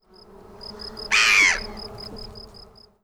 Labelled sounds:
Black-headed Gull (Chroicocephalus ridibundus)
- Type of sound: call
- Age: adult
- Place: Tierra del Pan (near Pajares de la Lampreana), Zamora, Castile and León, Spain
- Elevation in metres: 700
- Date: 2024-04-24 17:00